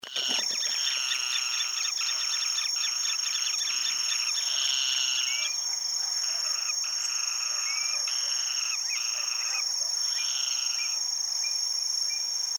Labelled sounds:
Ocellated Crake (Micropygia schomburgkii)
- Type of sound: call
- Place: Moyobamba, Moyobamba Province, San Martin, Peru
- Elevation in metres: 850
- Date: 2015-07-23 18:00
- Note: Gravelly calls in response to playback from unseen bird in 1m tall grass field